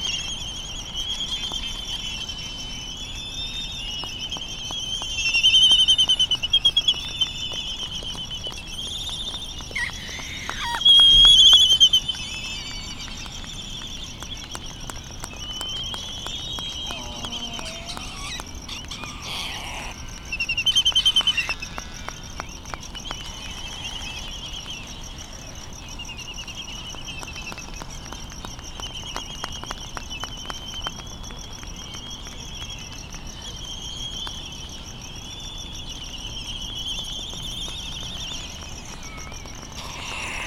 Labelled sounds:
Laysan Albatross (Phoebastria immutabilis)